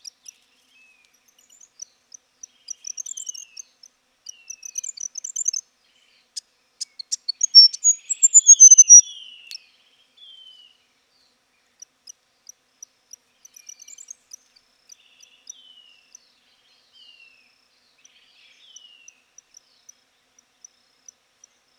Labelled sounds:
Grey Fantail (Rhipidura albiscapa)